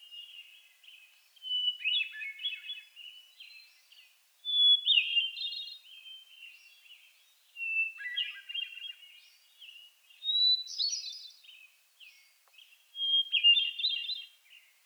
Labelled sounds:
Hermit Thrush (Catharus guttatus)